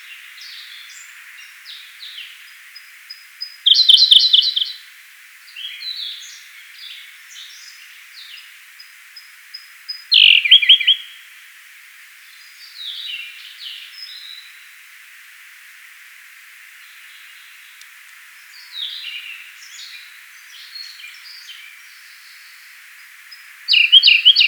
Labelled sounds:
Siberian Blue Robin (Larvivora cyane)
- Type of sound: song